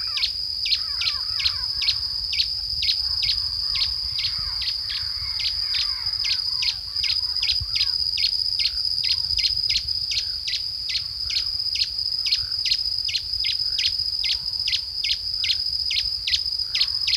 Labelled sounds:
Sooty-fronted Spinetail (Synallaxis frontalis)
- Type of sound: call